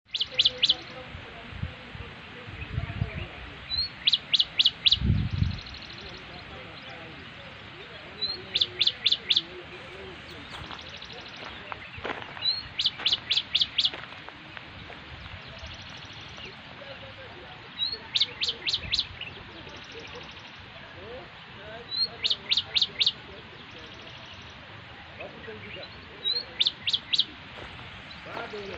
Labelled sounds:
Cinnamon Bracken Warbler (Bradypterus cinnamomeus)
- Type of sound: song
- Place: Rongai, Rombo, Kilimanjaro Region, Tanzania
- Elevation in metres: 2000
- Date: 2021-03-07 11:59